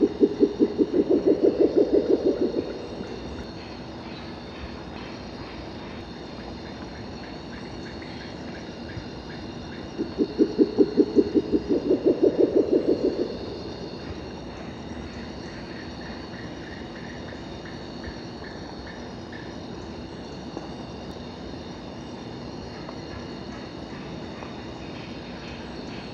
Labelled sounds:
Spectacled Owl (Pulsatrix perspicillata)
- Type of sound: song